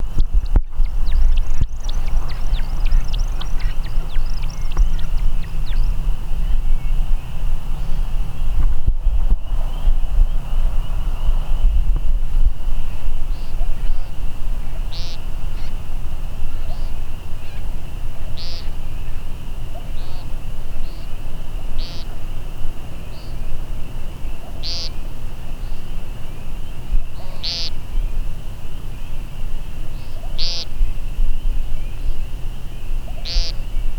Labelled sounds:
American Woodcock (Scolopax minor)
- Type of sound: call, dawn song, flight call, song
- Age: adult
- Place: Wells Township (near Escanaba), Delta County, Michigan, United States
- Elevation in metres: 220
- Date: 2023-04-13 06:00
- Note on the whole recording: Unmodified recording made predawn over grassy field opposite tree plantation. Starts with twitter and chip notes. Multiple Peent calls with hiccup. Unable to ascertain how many woodcocks present in the dark, but undoubtedly more than two. While following the twittering with microphone, sometimes had to direct it towards traffic noise, but this is minimal except briefly after 5 minutes. Temperature about 40 degrees, left half of the moon illuminated